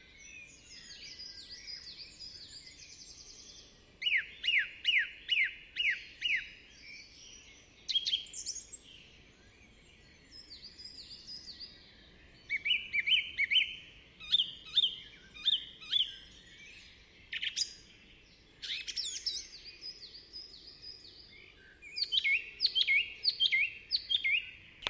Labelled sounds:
Song Thrush (Turdus philomelos)
- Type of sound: song